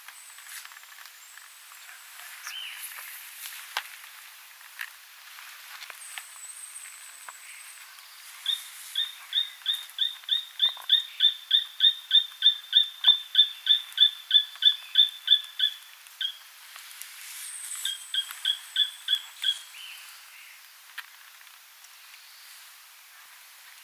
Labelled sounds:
Magellanic Tapaculo (Scytalopus magellanicus)
- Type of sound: call